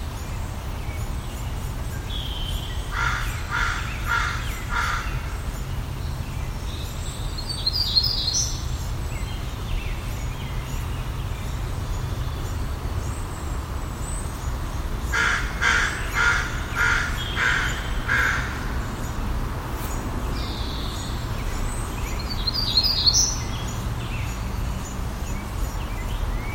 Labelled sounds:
Black-throated Grey Warbler (Setophaga nigrescens)
- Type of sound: song